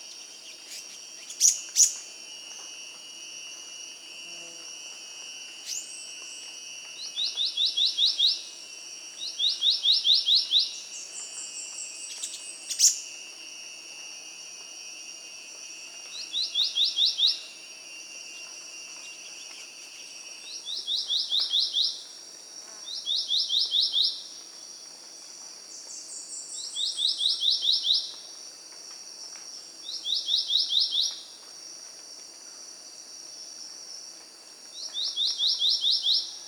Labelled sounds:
Black-naped Monarch (Hypothymis azurea)
- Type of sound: song